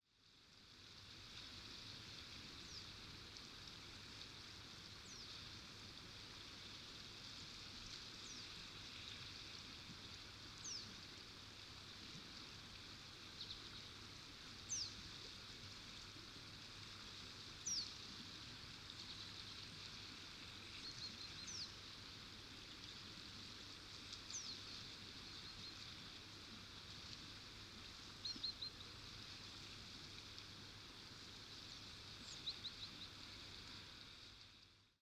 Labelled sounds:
Common Reed Bunting (Emberiza schoeniclus)
- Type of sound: flight call
- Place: Hällögern; Västerbotten, Sweden
- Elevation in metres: 0
- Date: 2022-09-25 08:00
- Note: Diurnally migrating bird overhead